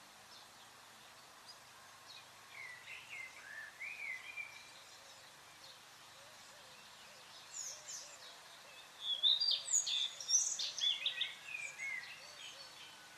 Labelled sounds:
Common Redstart (Phoenicurus phoenicurus)
- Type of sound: song